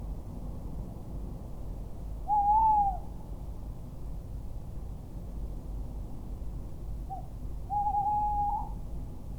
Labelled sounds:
Tawny Owl (Strix aluco)
- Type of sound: song
- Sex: male
- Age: adult
- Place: Great Britain (near Rosemarkie), Highland Council, Scotland, United Kingdom
- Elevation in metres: 180
- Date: 2021-05-10 22:48